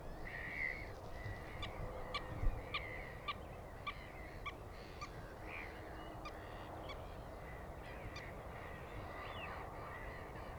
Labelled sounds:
Black-tailed Godwit (Limosa limosa)
- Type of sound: call, flight call
- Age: adult
- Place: Pitsford Reservoir -- Scaldwell Bay, United Kingdom
- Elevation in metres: 100
- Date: 2021-03-09 07:10
- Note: - Zoom H1 and a homemade parabolic made out of a barbecue lid. The call to ear was faint but this seems to have worked well. - Only Noise Reduction used